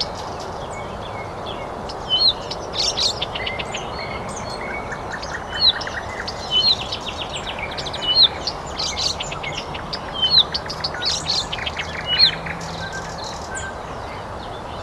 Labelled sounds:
Blyth's Reed Warbler (Acrocephalus dumetorum)
- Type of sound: song